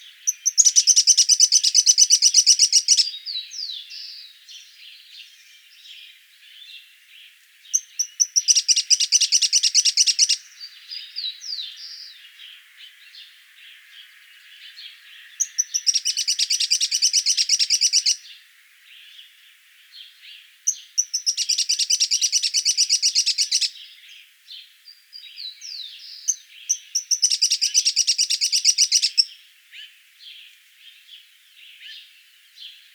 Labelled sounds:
Plain-mantled Tit-Spinetail (Leptasthenura aegithaloides)